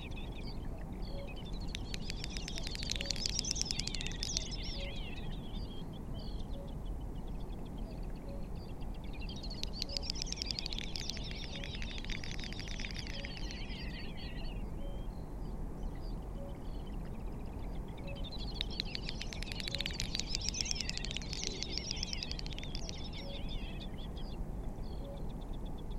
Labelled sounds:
Great Snipe (Gallinago media)